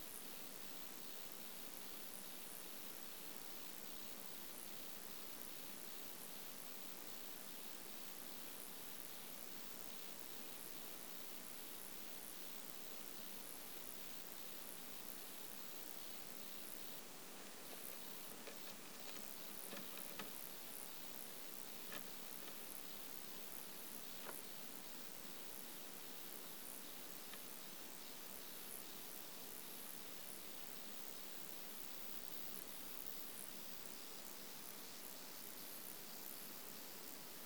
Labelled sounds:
Prenj Meadow Bush-cricket (Metrioptera prenjica)
- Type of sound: calling song